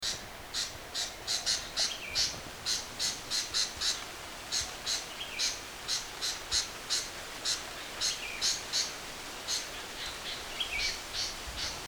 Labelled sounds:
Sooty-headed Bulbul (Pycnonotus aurigaster)
- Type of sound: call
- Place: Andong Bor Community Forest, Oddar Meanchey Province, Cambodia
- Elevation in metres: 60
- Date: 2010-11-09 16:00